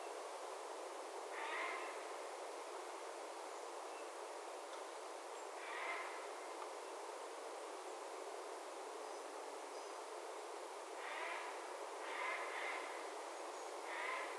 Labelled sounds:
Eurasian Jay (Garrulus glandarius)
- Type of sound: alarm call